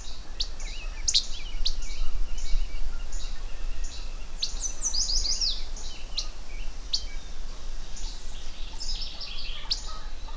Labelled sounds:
American Yellow Warbler (Setophaga aestiva)
- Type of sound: song